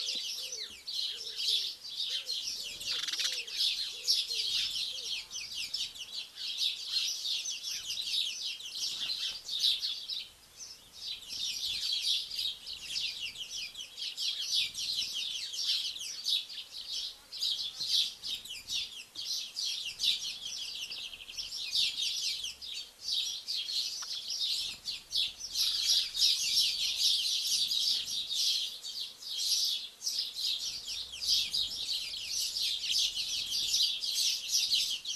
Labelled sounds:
House Sparrow (Passer domesticus)